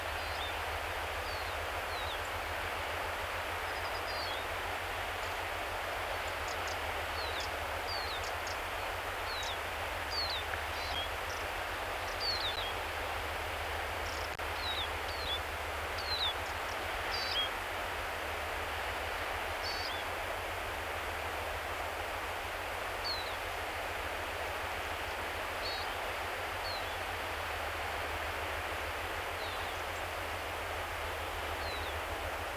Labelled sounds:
Eurasian Siskin (Spinus spinus)
- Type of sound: call, flight call
- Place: Ushant Airport (near Ushant), Finistere, Brittany, France
- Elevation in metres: 40
- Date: 2021-11-09 09:00